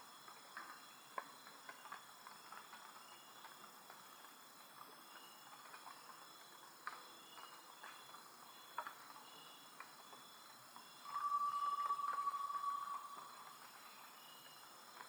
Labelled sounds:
Amazonian Pygmy Owl (Glaucidium hardyi)
- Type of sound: song